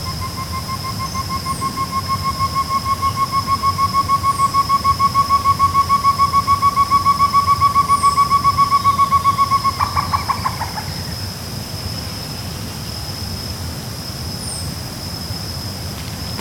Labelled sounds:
Short-tailed Antthrush (Chamaeza campanisona)
- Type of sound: song